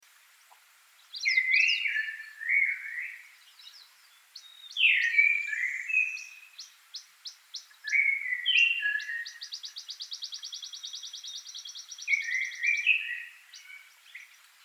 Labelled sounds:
Chinese Thrush (Turdus mupinensis)
- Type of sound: song
- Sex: male
- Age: adult
- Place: Wudaogou, Chongli, Zhangjiakou, China
- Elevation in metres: 2000
- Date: 2023-07-01 6:22
- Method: in the hand